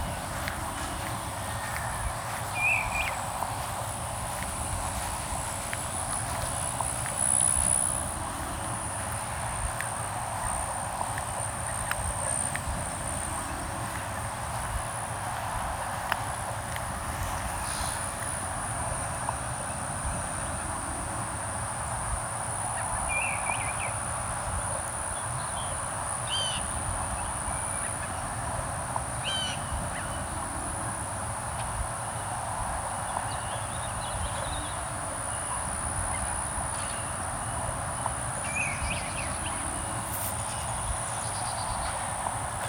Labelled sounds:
Eastern Bluebird (Sialia sialis)
- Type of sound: song
- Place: Harvey, Jefferson Parish, Louisiana, United States
- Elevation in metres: 0
- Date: 2024-03-24 12:00